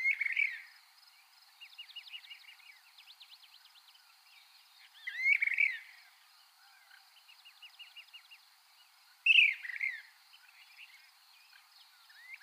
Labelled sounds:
Brown-crested Flycatcher (Myiarchus tyrannulus)
- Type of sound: dawn song